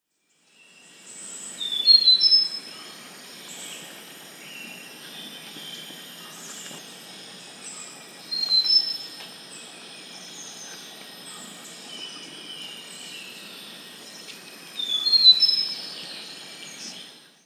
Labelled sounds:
Yellow-bellied Warbler (Abroscopus superciliaris)
- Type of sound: song
- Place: Sri Phang Nga National Park, Khura Buri, Chang Wat Phang-nga, Thailand
- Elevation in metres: 70
- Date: 2016-04-16 08:00